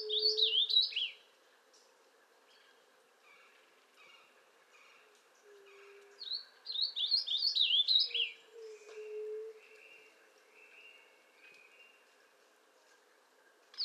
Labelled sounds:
Red-breasted Chat (Granatellus venustus)